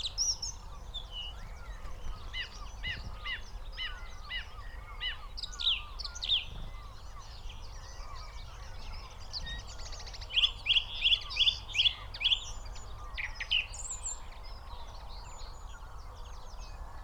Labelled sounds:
Song Thrush (Turdus philomelos)
- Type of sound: song